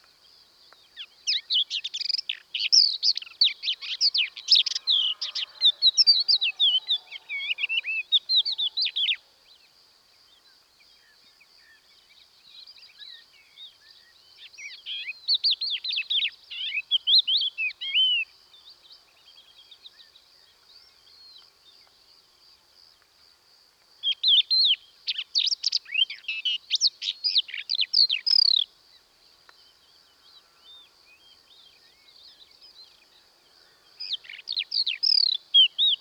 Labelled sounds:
Thekla's Lark (Galerida theklae)
- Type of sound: call, song
- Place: Monegros (near Valfarta), Huesca, Aragón, Spain
- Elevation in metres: 380
- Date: 2022-05-18 20:30